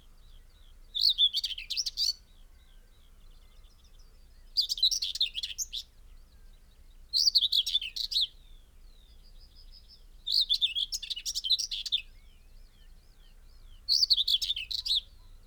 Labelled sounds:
Common Whitethroat (Curruca communis)
- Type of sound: song